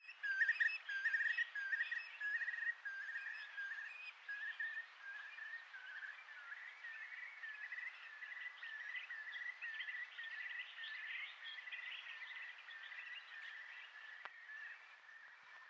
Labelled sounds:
Eurasian Whimbrel (Numenius phaeopus)
- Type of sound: flight call
- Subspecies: phaeopus
- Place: Langue de Barbarie NP, Saint-Louis, Senegal
- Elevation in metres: 0
- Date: 2015-04-05 07:00
- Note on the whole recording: Two birds flying past; fairly windy conditions partially filtered out